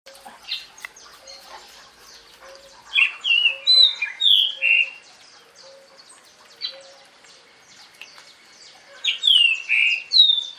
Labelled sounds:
Variable Oriole (Icterus pyrrhopterus)
- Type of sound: song
- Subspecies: valenciobuenoi
- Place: Reserva do Setor Sítio de Recreio Caraíbas-Goiânia, Goiás, Brazil
- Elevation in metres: 750
- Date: 2017-12-31 06:03